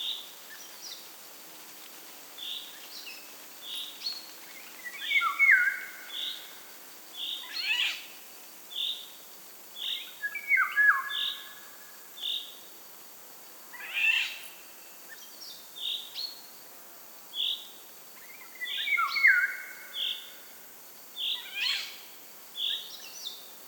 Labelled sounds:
Eurasian Golden Oriole (Oriolus oriolus)